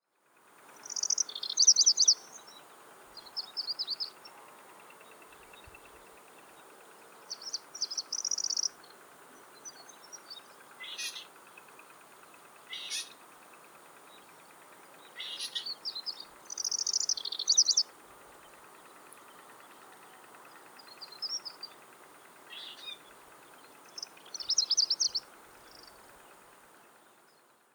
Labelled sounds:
Pallas's Grasshopper Warbler (Helopsaltes certhiola)
- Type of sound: song
- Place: Donkoi, Vientiane Prefecture, Laos
- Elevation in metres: 160
- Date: 2024-03-04 07:30
- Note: at least 2 ind. singing on wintering grounds in wetland